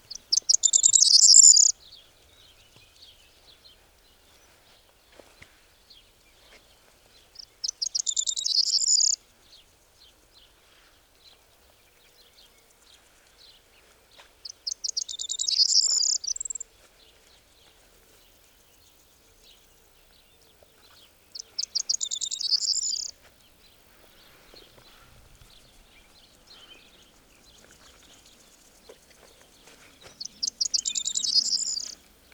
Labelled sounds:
Corn Bunting (Emberiza calandra)
- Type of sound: song
- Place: Wetteraukreis (near Reichelsheim (Wetterau)), Darmstadt, Hessen, Germany
- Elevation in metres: 120
- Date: 2019-07-07 11:00